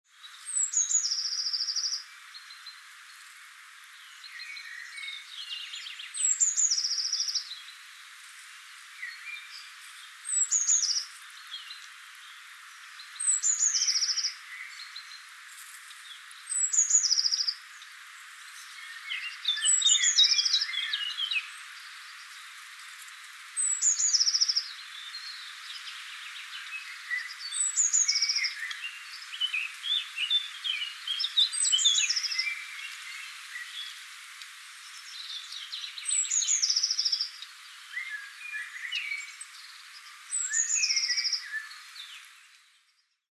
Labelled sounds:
Eurasian Blue Tit (Cyanistes caeruleus)
- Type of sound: song
- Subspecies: caeruleus
- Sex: male
- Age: adult
- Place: Trebišov, Košický kraj, Slovakia
- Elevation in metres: 110
- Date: 2019-04-15 11:00